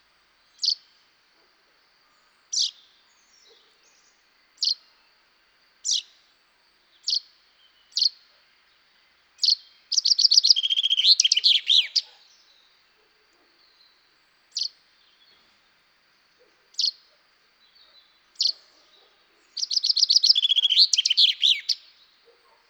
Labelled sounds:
Common Chaffinch (Fringilla coelebs)